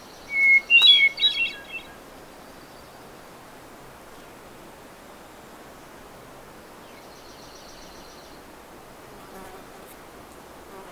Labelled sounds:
Hermit Thrush (Catharus guttatus)
- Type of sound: song